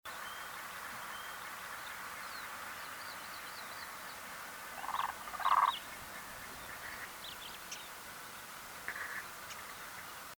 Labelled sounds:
Blue Crane (Grus paradisea)
- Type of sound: call
- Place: Stompneus Bay Rd, West Coast DC, Western Cape, South Africa
- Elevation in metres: 10
- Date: 2019-10-21 07:03